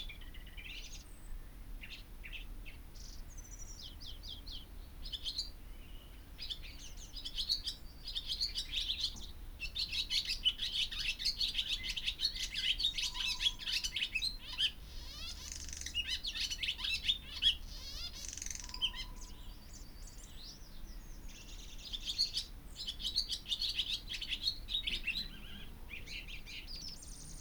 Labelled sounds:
Barn Swallow (Hirundo rustica)
- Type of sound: song